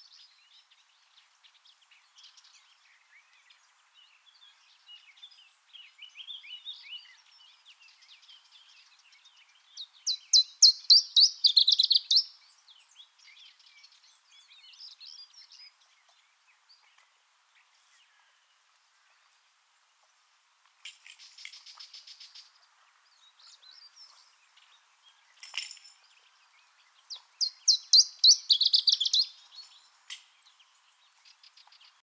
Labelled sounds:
Iberian Chiffchaff (Phylloscopus ibericus)
- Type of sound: song